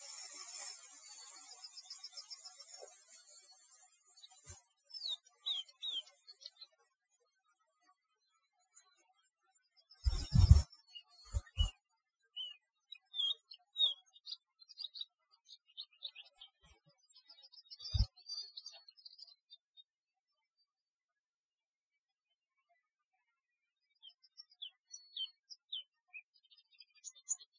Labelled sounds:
Blyth's Reed Warbler (Acrocephalus dumetorum)
- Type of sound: song
- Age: adult
- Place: Speiderhytta Tveter, Vestby, Viken, Norway
- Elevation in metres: 80
- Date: 2020-07-01 11:30